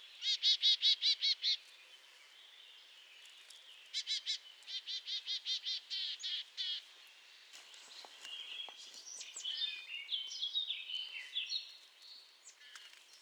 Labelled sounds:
Willow Tit (Poecile montanus)